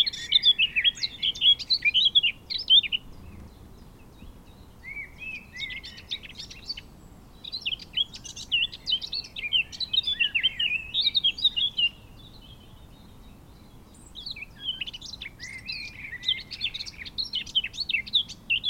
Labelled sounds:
Eurasian Blackcap (Sylvia atricapilla)
- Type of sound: song